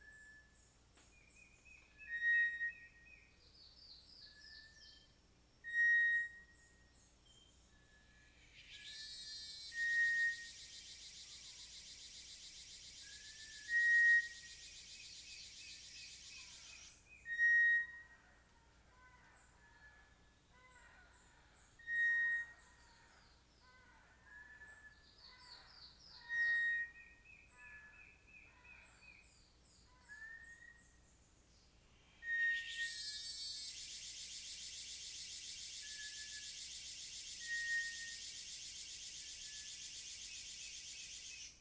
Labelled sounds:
Cinereous Tinamou (Crypturellus cinereus)
- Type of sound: song